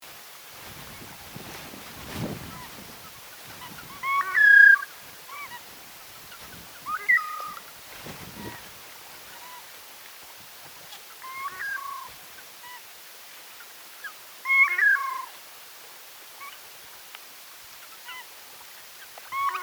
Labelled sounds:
Hooded Grebe (Podiceps gallardoi)
- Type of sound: call
- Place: R19-Strobel Plateau, Santa Cruz, Argentina
- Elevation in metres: 1000
- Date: 2019-02-25 19:30
- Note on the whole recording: A chorus of probably 10 different individuals singing back and forth, part of a much larger group of over 100 individuals. By this point in the season birds had long since ceased breeding attempts and displaying was almost non-existent. Typically this sort of chorus would have been heard during the height of breeding season and nest-building activities so not certain what was the catalyst